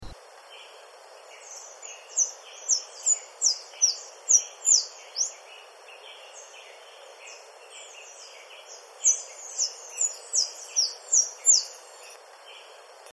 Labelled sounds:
Orange-headed Tanager (Thlypopsis sordida)
- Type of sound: song
- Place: Águas da Prata, SP, Brazil
- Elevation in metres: 900
- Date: 2010-02-05 06:20